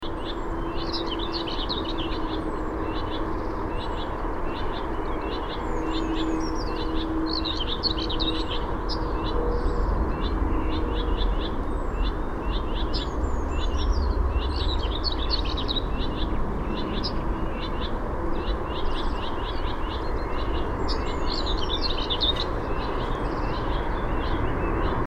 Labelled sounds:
Common Whitethroat (Curruca communis)
- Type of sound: song
- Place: Fysingen, Uppland, Sweden
- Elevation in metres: 0
- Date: 2007-06-08 7:45